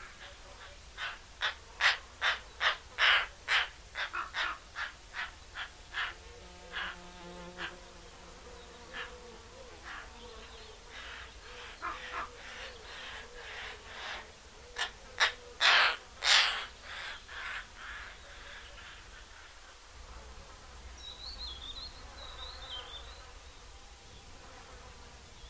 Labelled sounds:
European Roller (Coracias garrulus)
- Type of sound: call